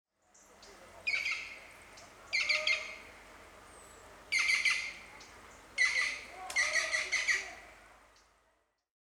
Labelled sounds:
European Green Woodpecker (Picus viridis)
- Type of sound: flight call
- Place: L'âne qui vole (near Cordes-sur-Ciel), Tarn, Occitanie, France
- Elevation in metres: 180
- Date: 2023-09-24 11:45